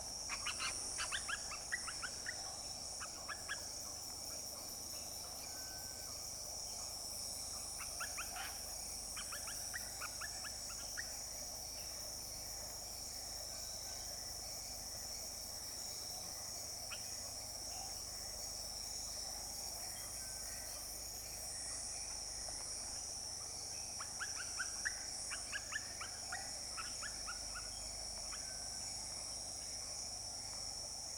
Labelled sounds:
Short-tailed Nighthawk (Lurocalis semitorquatus)
- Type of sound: call
- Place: Km0.5, Piste de la Crique Dardanelles, Mana, French Guiana
- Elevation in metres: 60
- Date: 2012-11-07 18:20